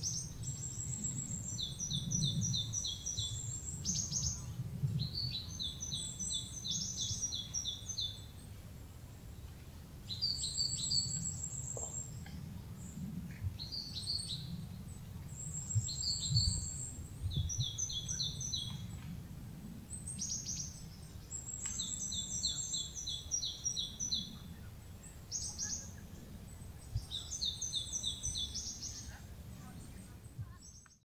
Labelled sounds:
Great Tit (Parus major)